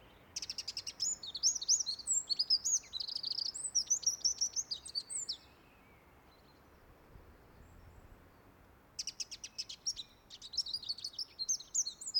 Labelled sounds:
Eurasian Wren (Troglodytes troglodytes)
- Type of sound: song